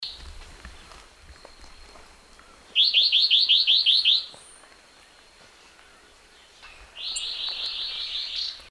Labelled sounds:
Mangrove Vireo (Vireo pallens)
- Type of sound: song
- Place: Tikal National Park, old airstrip, Peten, Guatemala
- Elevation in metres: 240
- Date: 2013-03-11 07:00
- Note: Several birds seen next to the airstrip where the mangroves and the ponds are